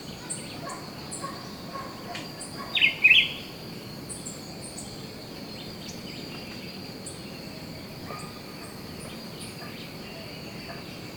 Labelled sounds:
Black-whiskered Vireo (Vireo altiloquus)
- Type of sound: song